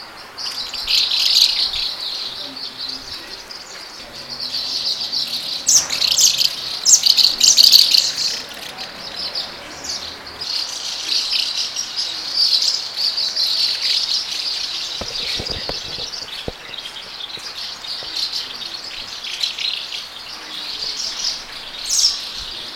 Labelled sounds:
Asian House Martin (Delichon dasypus)
- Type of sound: flight call
- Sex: female, male
- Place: 八王子市--高尾山口駅 (Hachioji--Takaosanguchi Station), Tokyo, Japan
- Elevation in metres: 190
- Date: 2019-04-09 09:00
- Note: Recorded with my ZOOM H5 Handy Recorder. High Pass Filter applied in Audacity Maybe 50 birds building nest under the railway bridge. Looked like they birds were not sure where their nest was and when they approached someone else nest the was chased away with loud noises from the birds in the nest. The recording starts with one of these calls to scare away a bird and at 5 sec we can here the bird calling in flight passing just over my recorder after being chased away. On the picture we can see a couple scaring away a bird Picture1 Picture2